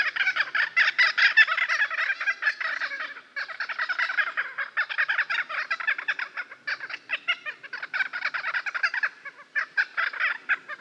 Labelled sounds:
Thick-billed Parrot (Rhynchopsitta pachyrhyncha)
- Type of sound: call